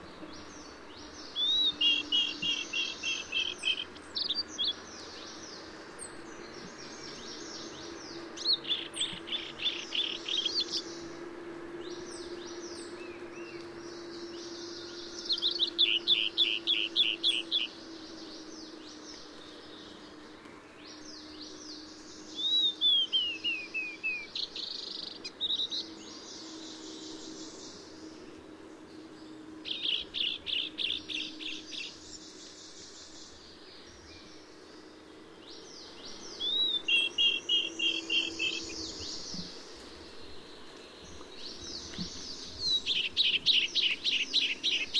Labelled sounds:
Zappey's Flycatcher (Cyanoptila cumatilis)
- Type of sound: Song
- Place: Xiaolongmen, Beijing, China
- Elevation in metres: 1100
- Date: 2010-06-13 04:55